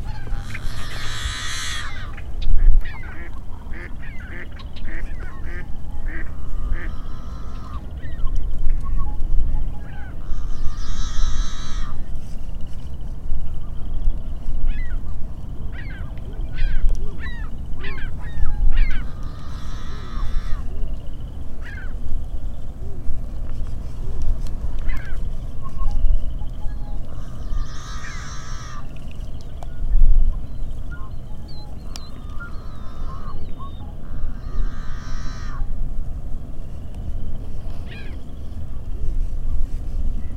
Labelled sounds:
Yellow-headed Blackbird (Xanthocephalus xanthocephalus)
- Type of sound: song